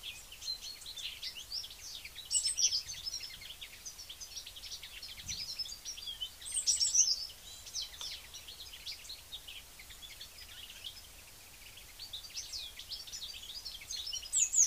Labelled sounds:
Common Linnet (Linaria cannabina)